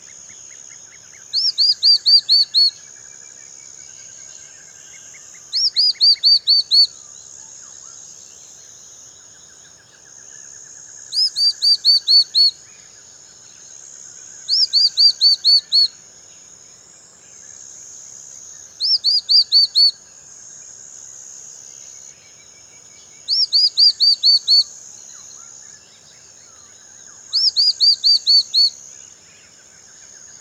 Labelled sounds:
Tropical Gnatcatcher (Polioptila plumbea)
- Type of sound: song
- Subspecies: anteocularis
- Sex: male
- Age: adult
- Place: Piedras, Tolima, Colombia
- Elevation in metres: 650
- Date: 2022-04-17 07:30